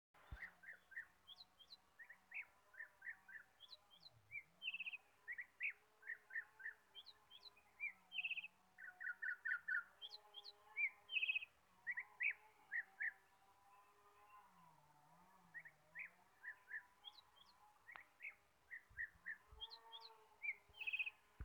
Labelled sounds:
Rüppell's Robin-Chat (Cossypha semirufa)
- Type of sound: song
- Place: kwakilusu, oloitoktok, Kenya
- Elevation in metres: 1400
- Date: 2017-07-20 10:34